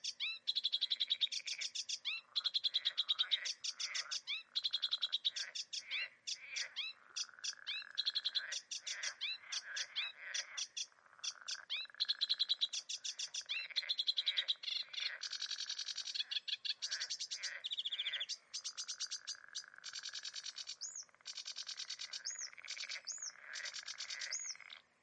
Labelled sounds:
Sedge Warbler (Acrocephalus schoenobaenus)
- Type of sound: song